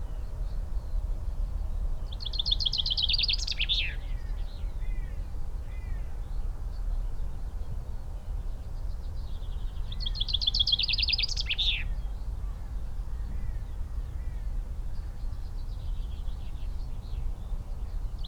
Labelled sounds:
Common Chaffinch (Fringilla coelebs)